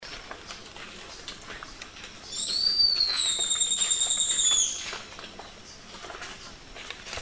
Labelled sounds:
Scarlet-breasted Fruiteater (Pipreola frontalis)
- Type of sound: song?
- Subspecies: squamipectus
- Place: Wildsumaco, 5km NW Guagua Sumaco, Napo, Ecuador
- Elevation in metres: 1450
- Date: 2011-02-10 9:50
- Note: Natural vocalization, a voc thought to be made only by males